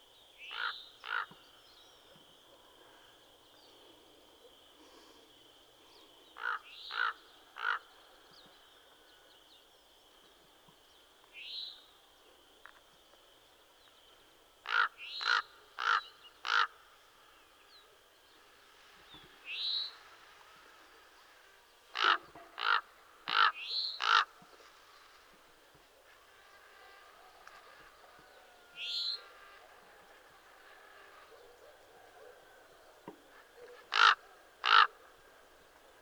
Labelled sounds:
Northern Raven (Corvus corax)
- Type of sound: flight call
- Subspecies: sinuatus
- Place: San Agustín Etla, Oaxaca, Mexico
- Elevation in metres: 1800
- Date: 2020-07-19 07:30